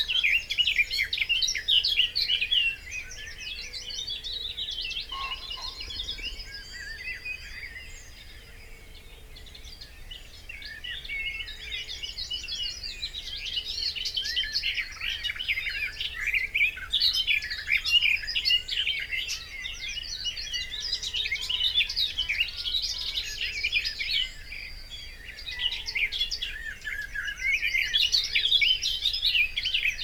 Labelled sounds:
Garden Warbler (Sylvia borin)
- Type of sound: song